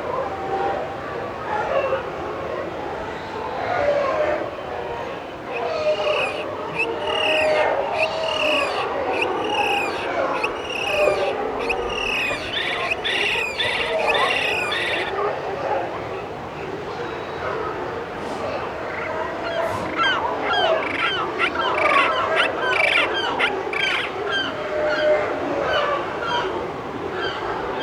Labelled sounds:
Cassin's Auklet (Ptychoramphus aleuticus)
- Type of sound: song